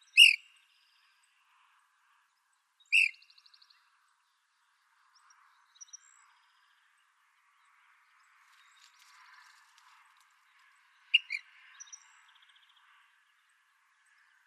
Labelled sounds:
Ash-throated Flycatcher (Myiarchus cinerascens)
- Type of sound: call